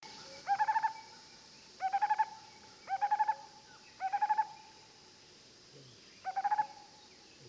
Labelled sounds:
Lineated Barbet (Psilopogon lineatus)
- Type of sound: song
- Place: Tmat Boey, Preah Vihear Province, Cambodia
- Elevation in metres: 70
- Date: 2015-03-06 10:30